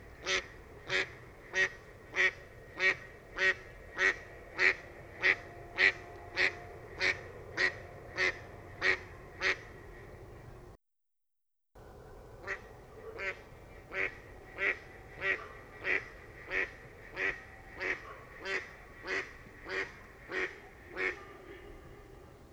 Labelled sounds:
Mallard (Anas platyrhynchos)
- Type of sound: call
- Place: Moulismes, Vienne, Nouvelle-Aquitaine, France
- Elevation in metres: 150
- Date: 2021-03-01 22:21